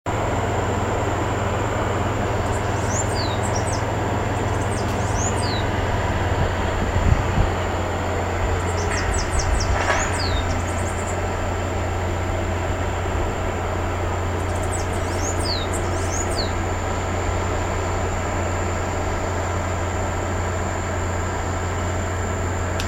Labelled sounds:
Bananaquit (Coereba flaveola)
- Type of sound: song
- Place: Tame, Arauca, Colombia
- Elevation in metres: 220
- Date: 2012-10-23 07:00